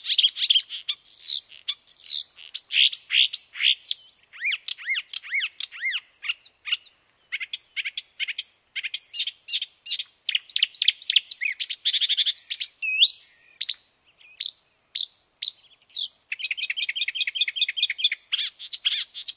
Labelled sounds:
Marsh Warbler (Acrocephalus palustris)